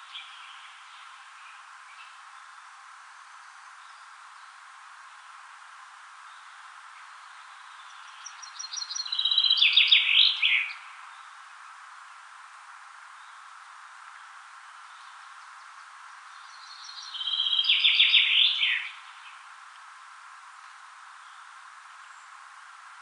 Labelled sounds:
Common Chaffinch (Fringilla coelebs)
- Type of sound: song